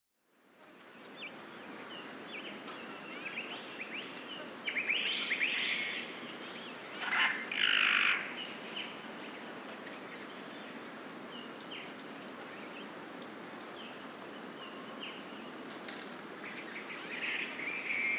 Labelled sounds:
White-browed Babbler (Pomatostomus superciliosus)
- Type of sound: call
- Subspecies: gilgandra
- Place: The Pilliga, New South Wales, Australia
- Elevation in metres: 320
- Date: 2020-06-28 11:00